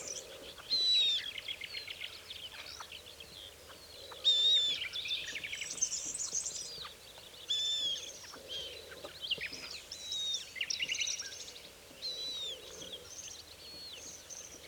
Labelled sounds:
Montagu's Harrier (Circus pygargus)
- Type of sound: alarm call, flight call
- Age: adult
- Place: Lagarde-d'Apt, Vaucluse, Provence-Alpes-Côte d'Azur, France
- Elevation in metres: 1000
- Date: 2020-04-22 10:00
- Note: 1 female and 2 males fighting on a nesting site